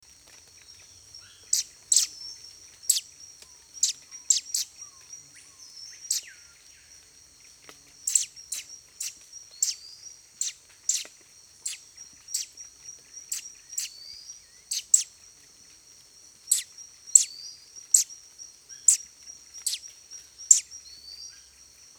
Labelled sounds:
Wedge-billed Woodcreeper (Glyphorynchus spirurus)
- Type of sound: call, song
- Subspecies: cuneatus
- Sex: female, male
- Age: adult
- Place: Uruçuca, Uruçuca, Bahia, Brazil
- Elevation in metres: 150
- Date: 2021-01-22 06:30